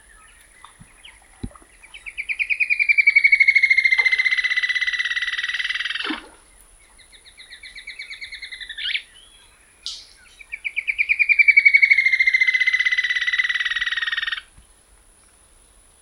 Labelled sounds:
Leaden Antwren (Myrmotherula assimilis)
- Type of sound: song
- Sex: male
- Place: Palestina, Baures, Itenez, Beni Department, Bolivia
- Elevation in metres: 170
- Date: 2020-11-01 16:41